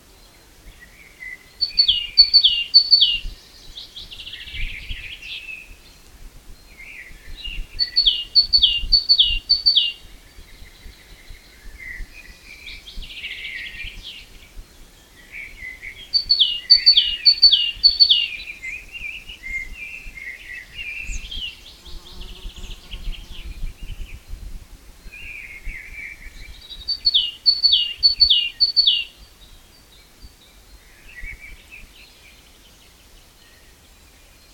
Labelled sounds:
Great Tit (Parus major)
- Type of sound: song